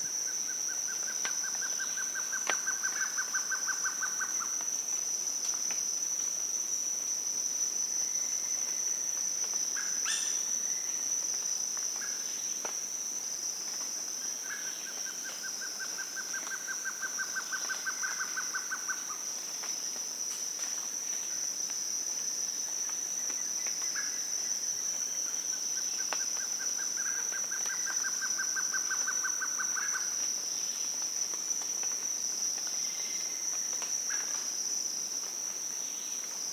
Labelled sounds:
Guianan Trogon (Trogon violaceus)
- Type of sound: song